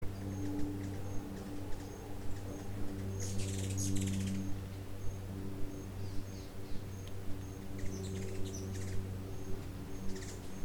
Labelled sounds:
Ruby-throated Hummingbird (Archilochus colubris)
- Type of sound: flight call
- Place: Provincia de Guanacaste, Costa Rica
- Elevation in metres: 30
- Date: 2017-01-16 14:30